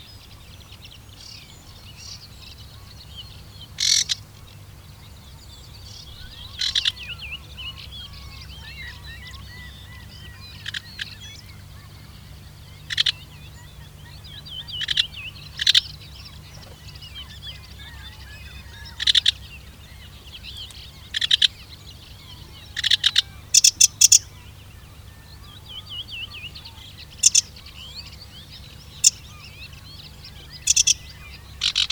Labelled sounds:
Sedge Warbler (Acrocephalus schoenobaenus)